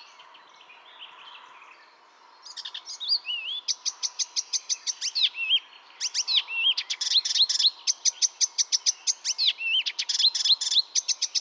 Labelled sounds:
Icterine Warbler (Hippolais icterina)